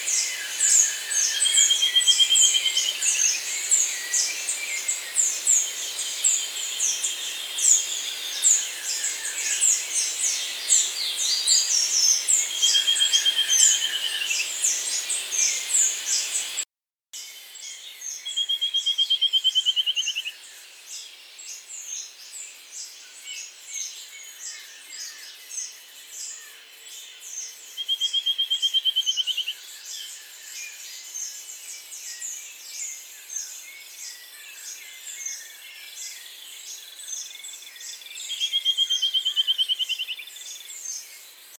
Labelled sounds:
Rufous-backed Antvireo (Dysithamnus xanthopterus)
- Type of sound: song